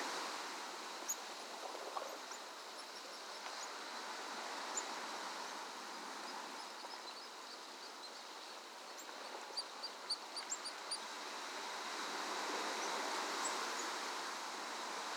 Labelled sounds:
Pigeon Guillemot (Cepphus columba)